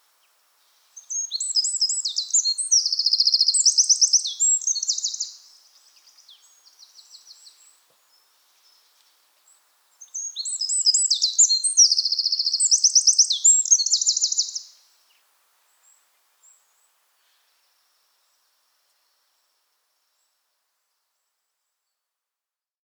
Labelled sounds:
Eurasian Wren (Troglodytes troglodytes)
- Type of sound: song